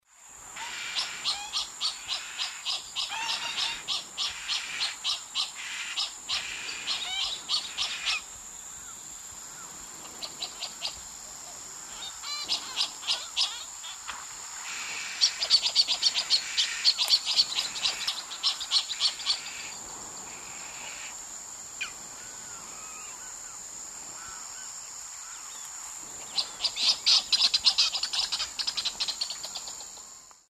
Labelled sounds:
Northern Jacana (Jacana spinosa)
- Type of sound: call
- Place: Laguna de Tisma, Nicaragua
- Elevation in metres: 0